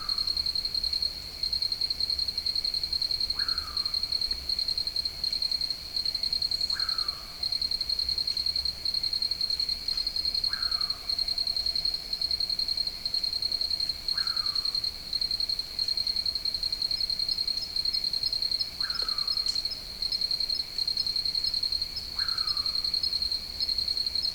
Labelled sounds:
Ocellated Poorwill (Nyctiphrynus ocellatus)
- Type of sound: song